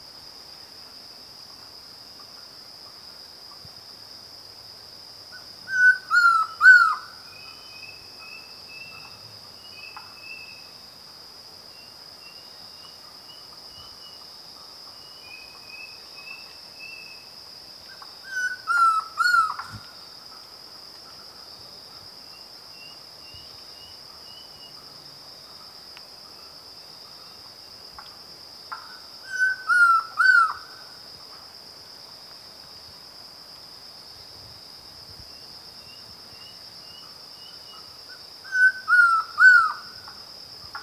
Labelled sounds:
Chestnut-crowned Antpitta (Grallaria ruficapilla)
- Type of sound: song